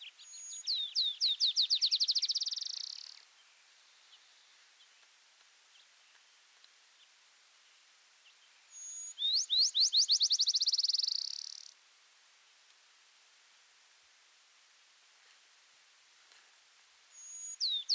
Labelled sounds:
Black-chinned Sparrow (Spizella atrogularis)
- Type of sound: song